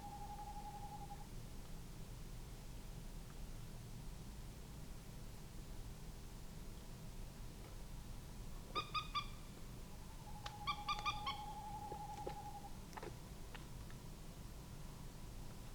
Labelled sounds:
Tawny Owl (Strix aluco)